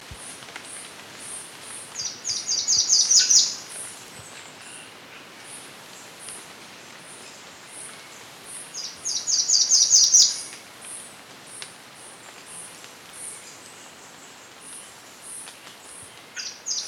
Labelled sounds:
Slate-throated Whitestart (Myioborus miniatus)
- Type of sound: song
- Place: Cerro El Platillon, Guarico, Venezuela
- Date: 2002-08-07 14:30
- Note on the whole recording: ID certainty 100%. (Archiv. tape 159 side B track 24 seq. A)